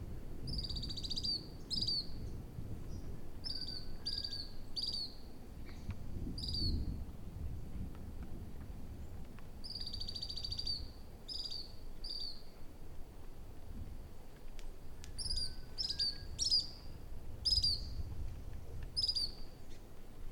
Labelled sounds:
Lemon-browed Flycatcher (Conopias cinchoneti)
- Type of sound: song
- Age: adult
- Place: Cabañas San Isidro, Cosanga, Quijos, Napo, Ecuador
- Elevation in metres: 2100
- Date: 2022-07-16 10:30